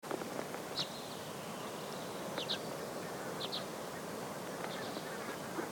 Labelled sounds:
Common Redpoll (Acanthis flammea)
- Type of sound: flight call
- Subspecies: flammea
- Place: island Schiermonnikoog, Netherlands
- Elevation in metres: 0
- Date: 2013-05-05